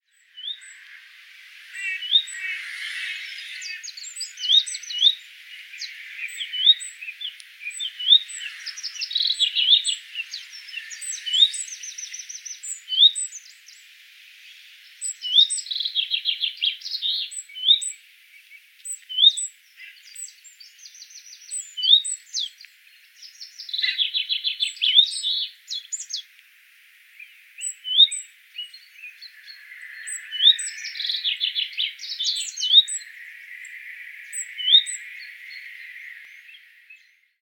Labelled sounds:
Great Tit (Parus major)
- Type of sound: alarm call
- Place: Fenken Ravensburg, Baden-Wurttemberg, Germany
- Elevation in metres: 600
- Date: 2017-03-08 07:30